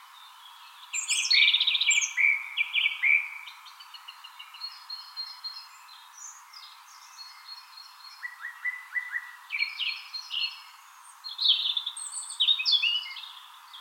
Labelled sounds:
Song Thrush (Turdus philomelos)
- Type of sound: song